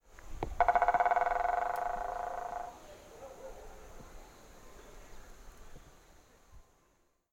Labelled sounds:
Crimson-backed Flameback (Chrysocolaptes stricklandi)
- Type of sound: drumming
- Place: Hakgala Botanical Gardens, Sri Lanka
- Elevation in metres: 1700
- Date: 2018-12-20 17:00
- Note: One of pair seen and heard; drumming erratically late afternoon and then flying uphill and further into forest